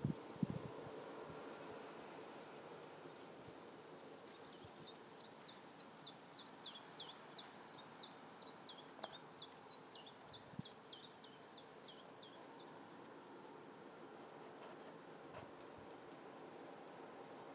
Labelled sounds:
Common Chiffchaff (Phylloscopus collybita)
- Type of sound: song